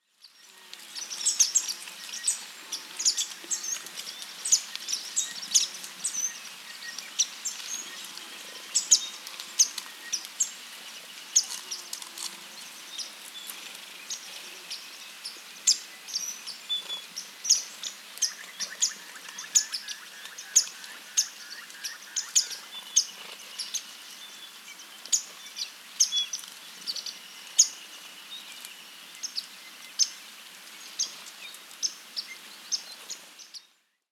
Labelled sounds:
Varied Sittella (Daphoenositta chrysoptera)
- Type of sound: call
- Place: Gluepot, South Australia, Australia
- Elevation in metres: 70
- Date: 2016-08-31 16:00